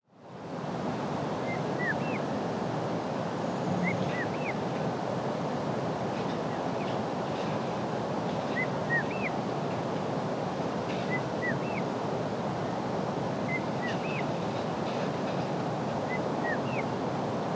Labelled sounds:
Black-headed Shrike-babbler (Pteruthius rufiventer)
- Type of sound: song
- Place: near Ghopte, Bagmati, Central Region, Nepal
- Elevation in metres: 3400
- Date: 2023-03-08 09:00